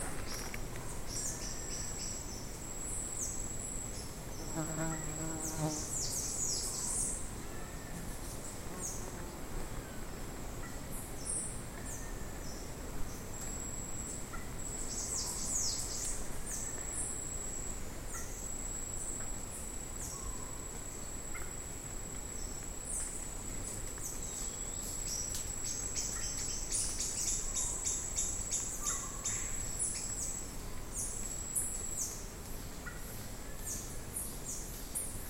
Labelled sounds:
Olive-green Tyrannulet (Phylloscartes virescens)
- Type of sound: song
- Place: Viseu, Viseu, Pará, Brazil
- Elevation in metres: 50
- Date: 2014-12-10 10:00